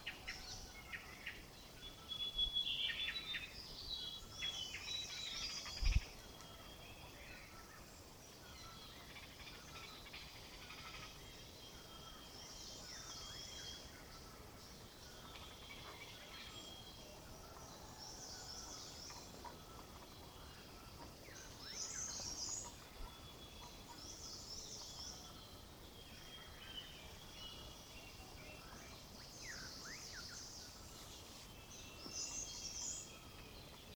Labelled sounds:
Bay Woodpecker (Blythipicus pyrrhotis)
- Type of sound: call
- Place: Kechuperi, West Sikkim, Sikkim, India
- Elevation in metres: 2200
- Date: 2017-06-01 06:05